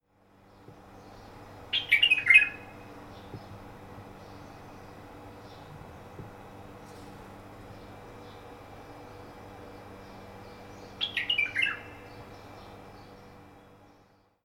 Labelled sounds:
White-eared Bulbul (Pycnonotus leucotis)
- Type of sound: song
- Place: Abu Dhabi-Al Maqtaa Village, United Arab Emirates
- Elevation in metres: 0
- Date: 2020-04-24 16:00
- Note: Singing from balcony wall